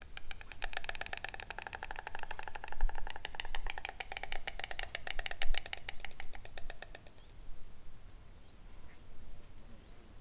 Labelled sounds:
White Stork (Ciconia ciconia)
- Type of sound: call, duet
- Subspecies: ciconia
- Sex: female, male
- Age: adult, nestling
- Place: Novovolodymyrivka, Yelanets'kyi district, Mykolaivs'ka oblast, Ukraine
- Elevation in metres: 50
- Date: 2023-11-21 15:00
- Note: Через день улетают аисты, началась миграция птиц